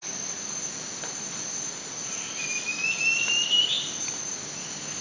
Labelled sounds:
Olivaceous Flatbill (Rhynchocyclus olivaceus)
- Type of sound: song
- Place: Provincia de Napo, Ecuador
- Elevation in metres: 400
- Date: 2019-01-12 09:20